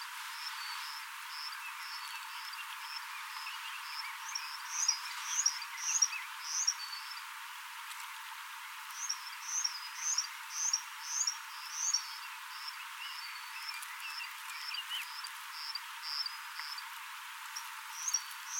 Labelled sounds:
Russet Bush Warbler (Locustella mandelli)
- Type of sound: song